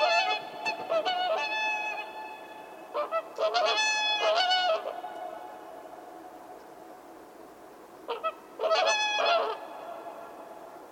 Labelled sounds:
Whooper Swan (Cygnus cygnus)